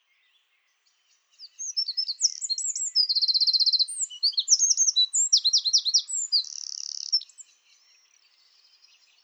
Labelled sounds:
Eurasian Wren (Troglodytes troglodytes)
- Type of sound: song
- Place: Arrondissement de Rouen (near Rives-en-Seine), Seine-Maritime, Normandie, France
- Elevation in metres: 10
- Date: 2022-05-20 22:07
- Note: Tascam DR05X and Dodotronic parabole. One song